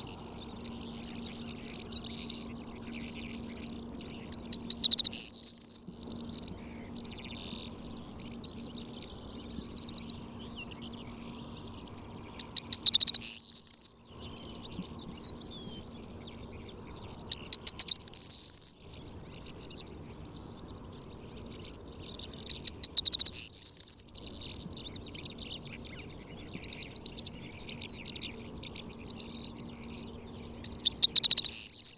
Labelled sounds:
Corn Bunting (Emberiza calandra)
- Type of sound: song